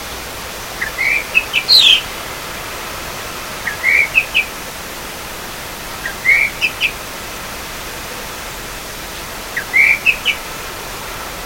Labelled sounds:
Tropical Mockingbird (Mimus gilvus)
- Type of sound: song